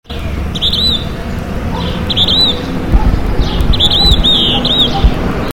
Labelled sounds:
Yellow-bellied Elaenia (Elaenia flavogaster)
- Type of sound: dawn song
- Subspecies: flavogaster
- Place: Parque Municipal Nove de Julho, São Paulo, SP, Brazil
- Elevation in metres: 760
- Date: 2009-11-01 06:28